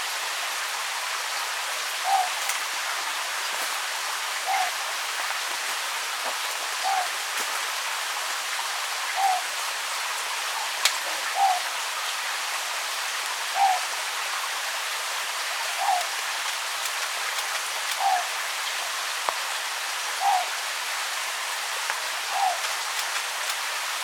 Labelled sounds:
Long-whiskered Owlet (Xenoglaux loweryi)
- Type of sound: song